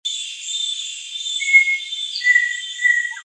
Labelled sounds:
Black-faced Antthrush (Formicarius analis)
- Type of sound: song
- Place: Canopy Tower, Panama
- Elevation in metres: 240
- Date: 2001-05-23